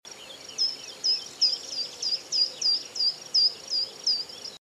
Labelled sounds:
Short-toed Treecreeper (Certhia brachydactyla)
- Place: São Facundo, Abrantes, Portugal
- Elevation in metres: 250
- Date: 2012-05-12 15:17